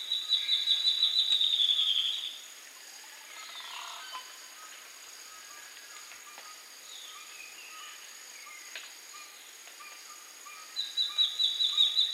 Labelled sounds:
Rufous-faced Antbird (Myrmelastes rufifacies)
- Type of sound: song